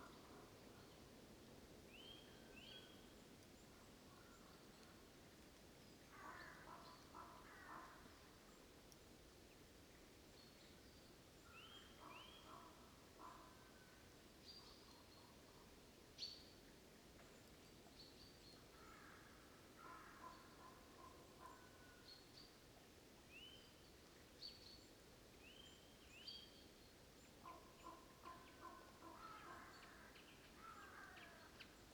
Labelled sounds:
Northern Raven (Corvus corax)
- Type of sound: flight call